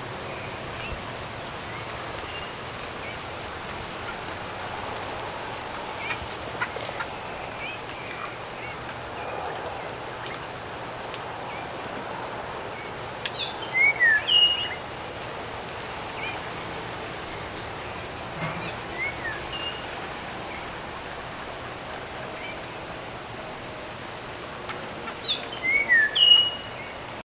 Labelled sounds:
Cinnamon-bellied Saltator (Saltator grandis)
- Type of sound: song